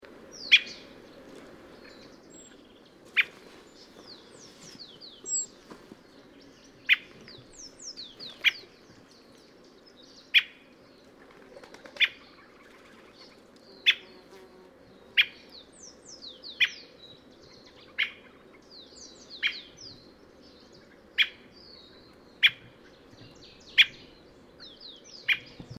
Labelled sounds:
Yemen Thrush (Turdus menachensis)
- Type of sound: alarm call
- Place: السودة, Abha, Aseer Province, Saudi Arabia
- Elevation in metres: 2800
- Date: 2022-08-17 09:30